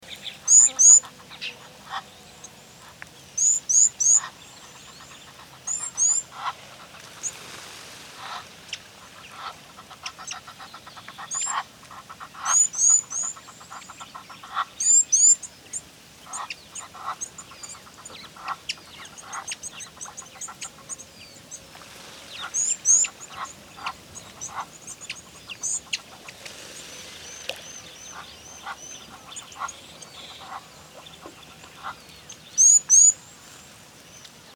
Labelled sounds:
Blue Waxbill (Uraeginthus angolensis)
- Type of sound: call, egyptian goose
- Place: Kruger Park, Ehlanzeni, Mpumalanga, South Africa
- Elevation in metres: 320
- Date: 2019-07-09 10:00